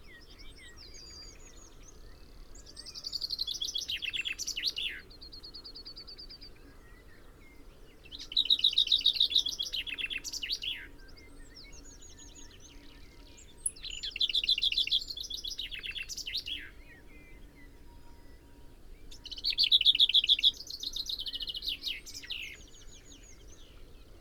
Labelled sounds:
Lesser Whitethroat (Curruca curruca)
- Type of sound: song